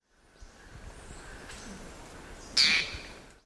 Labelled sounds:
Scarlet-horned Manakin (Ceratopipra cornuta)
- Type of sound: call
- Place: La Escalera, Bolívar, Venezuela
- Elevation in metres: 1400
- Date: 2010-11-11 00:00